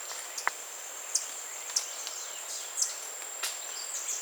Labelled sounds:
Black-eared Fairy (Heliothryx auritus)
- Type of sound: flight call
- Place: Reserva Natural Palmarí, Rio Javarí, AM, Brazil
- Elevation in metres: 80
- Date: 2020-10-13 09:30